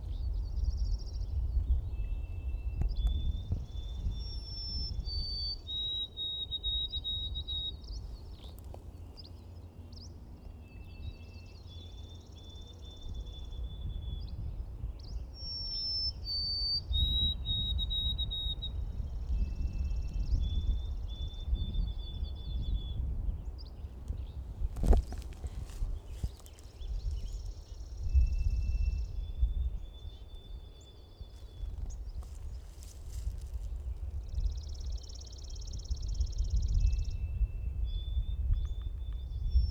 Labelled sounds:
White-throated Sparrow (Zonotrichia albicollis)
- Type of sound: song